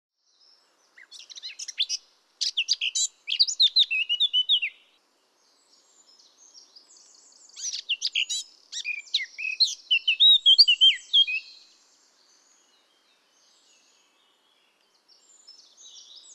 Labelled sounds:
Eurasian Blackcap (Sylvia atricapilla)
- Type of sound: song
- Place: Salir do Porto, Caldas da Rainha, Leiria, Portugal
- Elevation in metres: 80
- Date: 2018-05-08 06:15